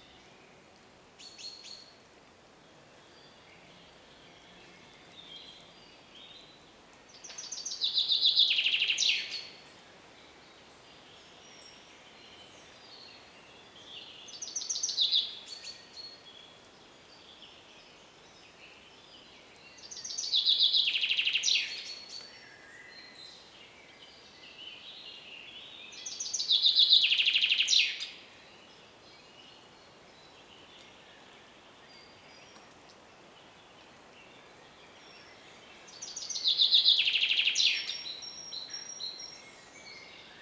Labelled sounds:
Common Chaffinch (Fringilla coelebs)
- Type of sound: song